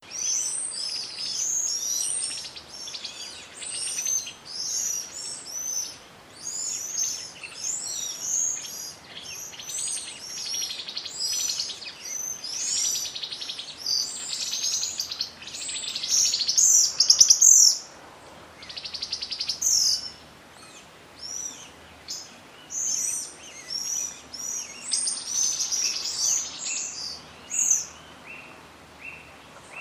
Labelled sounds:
Olive-green Tanager (Orthogonys chloricterus)
- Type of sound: song
- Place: Araquari, Santa Catarina, Brazil
- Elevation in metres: 10
- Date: 2017-09-06 09:00